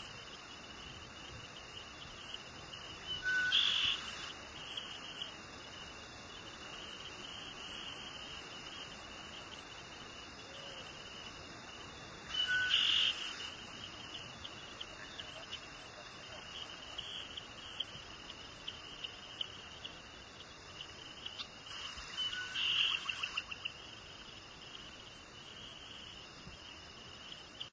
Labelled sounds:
Scarlet-headed Blackbird (Amblyramphus holosericeus)
- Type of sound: song
- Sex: male
- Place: Laguna Corá, Bermejo Department, Chaco Province, Argentina
- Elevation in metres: 50
- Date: 2000-08-19 09:00
- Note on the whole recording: Songs of one displaying male blackbird. Marsh vegetation mostly of piri (papyrus). A female was present but was apparently silent